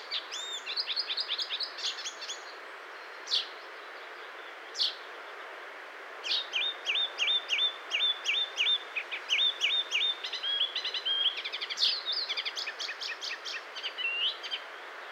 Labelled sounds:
Icterine Warbler (Hippolais icterina)